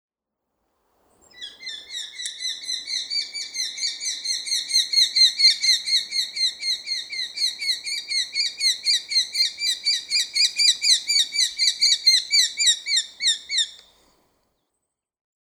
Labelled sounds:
Eurasian Hobby (Falco subbuteo)
- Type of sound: alarm call
- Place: Brumunddal, Langodden, Furnesfjorden, Norway
- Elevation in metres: 120
- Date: 2018-09-16 08:13